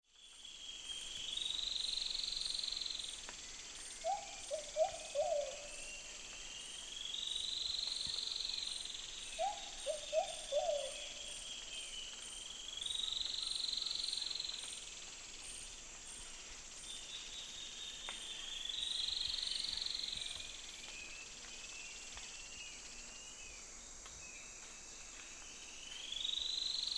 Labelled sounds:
Rufous-tailed Xenops (Microxenops milleri)
- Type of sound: song
- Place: Borba, Amazonas, Brazil
- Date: 2009-07-16